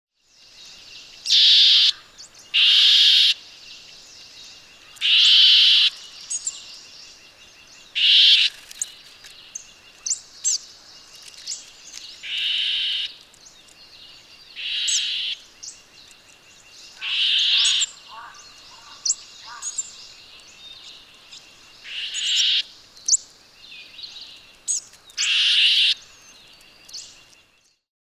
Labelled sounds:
Kashmir Nuthatch (Sitta cashmirensis)
- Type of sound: call
- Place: Yusmarg, Kashmir, India
- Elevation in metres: 2400
- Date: 2019-06-26 08:00